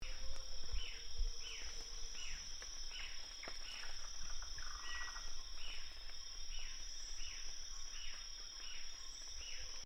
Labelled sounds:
Sjöstedt's Greenbul (Baeopogon clamans)
- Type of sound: call
- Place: Mbolozoc, Wele-Nzas, Equatorial Guinea
- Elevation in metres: 600
- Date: 2013-11-27 08:00
- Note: Identified using Chappuis tapes; matches introductory calls to song, but repeated over and over. Calling in secondary forest not far from road. Direction of calling bird was towards primary forest at higher elevation